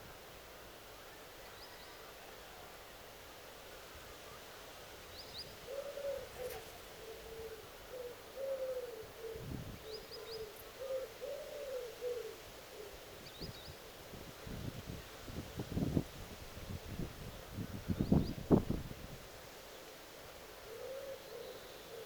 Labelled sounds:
Green Sandpiper (Tringa ochropus)
- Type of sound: flight call
- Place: Ebberup, Assens Municipality, Region of Southern Denmark, Denmark
- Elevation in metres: 0
- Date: 2022-07-20 05:30